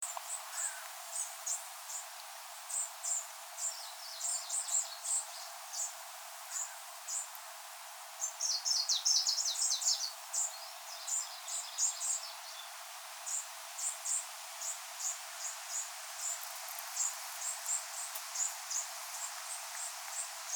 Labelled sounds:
Greenish Warbler (Phylloscopus trochiloides)
- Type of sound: begging call, song
- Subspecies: viridanus
- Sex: female
- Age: juvenile
- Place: Toysi, Batyrevskiy rayon, Chuvash Republic, Russian Federation
- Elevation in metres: 90
- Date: 2014-07-22 08:30